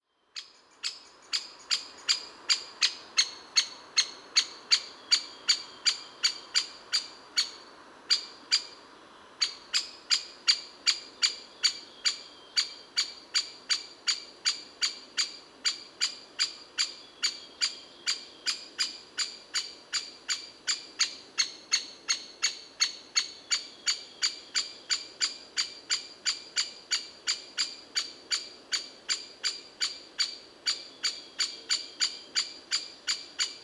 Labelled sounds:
Great Spotted Woodpecker (Dendrocopos major)
- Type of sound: alarm call
- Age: adult
- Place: Tartu, Tartu City, Tartu maakond, Estonia
- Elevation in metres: 80
- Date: 2021-06-05 06:30
- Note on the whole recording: Alarming at a nest. HPF